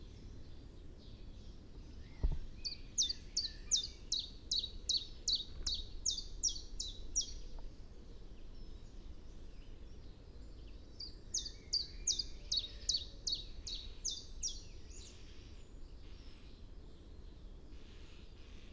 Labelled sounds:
Common Chiffchaff (Phylloscopus collybita)
- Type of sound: song
- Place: Ryedale District (near West Heslerton), North Yorkshire, England, United Kingdom
- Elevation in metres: 170
- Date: 2016-05-09 07:41